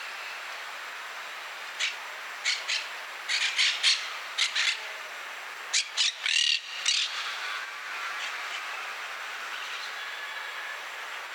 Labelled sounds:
Monk Parakeet (Myiopsitta monachus)
- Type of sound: flight call
- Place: Plaça Vila VNG - Catalunya, Spain
- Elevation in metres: 20
- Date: 2021-09-29 20:16